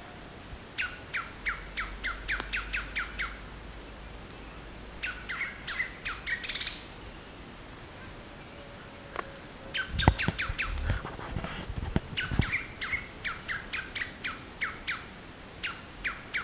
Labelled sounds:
Yellow-eyed Bristlebill (Bleda ugandae)
- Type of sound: call